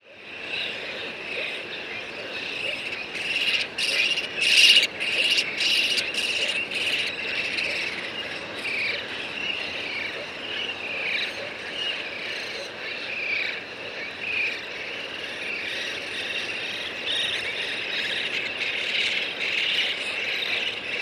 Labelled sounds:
Cassin's Auklet (Ptychoramphus aleuticus)
- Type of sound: song
- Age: adult
- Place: Southeast Farallon Island, San Francisco County, California, United States
- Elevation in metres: 30
- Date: 2023-11-02 22:00
- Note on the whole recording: Calls from Cassin's Auklet, several in the recording amongst hundreds on the Southeast Farallon Island tonight. Conditions were a bit breezy, with dense fog and no moon. Recorded with my parabolic mic